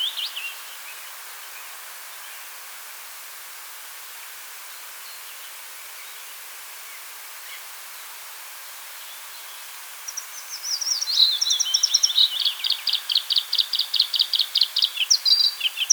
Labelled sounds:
Bluethroat (Luscinia svecica)
- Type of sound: song